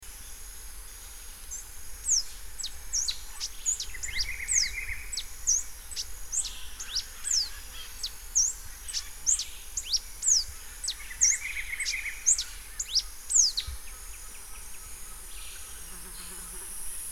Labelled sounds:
Grey-throated Warbling Finch (Microspingus cabanisi)
- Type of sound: song
- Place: Forestal Belga (Cruce Caballero), San Pedro, Misiones, Argentina
- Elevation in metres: 420
- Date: 2019-10-13 10:00
- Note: BLL520-39 "AVES ARGENTINAS/AOP Inventario Fauna"